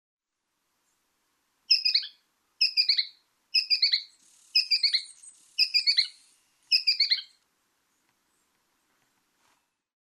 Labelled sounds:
Perija Tapaculo (Scytalopus perijanus)